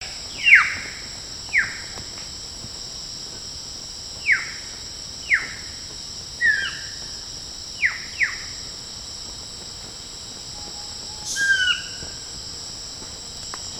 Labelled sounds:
Cayenne Jay (Cyanocorax cayanus)
- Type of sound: call
- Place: Porto Grande, Porto Grande, Amapá, Brazil
- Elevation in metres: 90
- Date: 2016-03-16 08:00